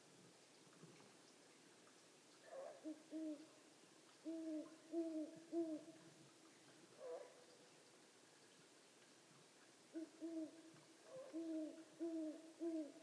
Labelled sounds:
Great Horned Owl (Bubo virginianus)